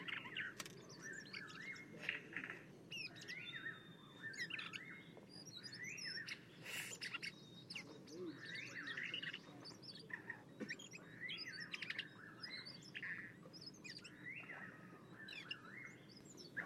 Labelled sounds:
Himalayan Shortwing (Brachypteryx cruralis)
- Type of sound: song
- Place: Doi Inthanon National Park, Chiang Mai, Thailand
- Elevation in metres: 1600
- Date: 2015-02-21 16:00
- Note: whisper song while feeding